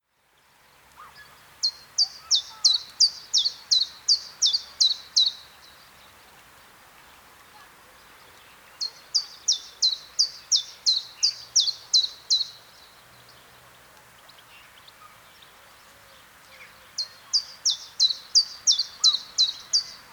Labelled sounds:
Common Chiffchaff (Phylloscopus collybita)
- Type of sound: song
- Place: Tychy, Tychy, śląskie, Poland
- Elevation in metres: 260
- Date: 2019-03-30 09:30
- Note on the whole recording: City park, high pass filter 3000 Hz, ZOOM H1n